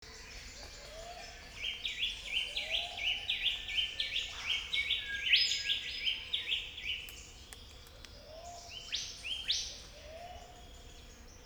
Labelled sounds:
Macleay's Honeyeater (Xanthotis macleayanus)
- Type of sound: song
- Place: Yungaburra, Queensland, Australia
- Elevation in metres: 700
- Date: 2011-11-03 06:00
- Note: forest